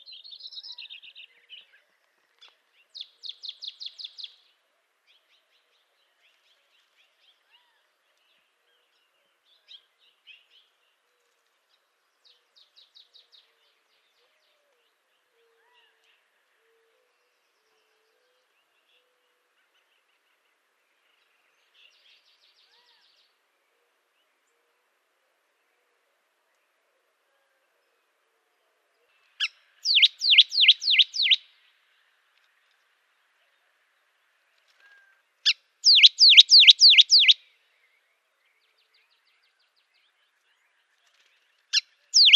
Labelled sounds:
Canyon Towhee (Melozone fusca)